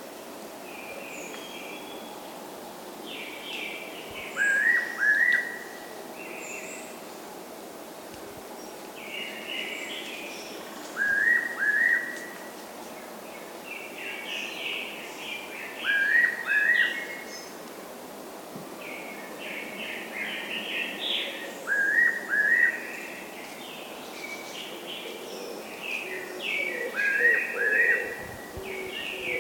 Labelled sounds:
Fairy Pitta (Pitta nympha)
- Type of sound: song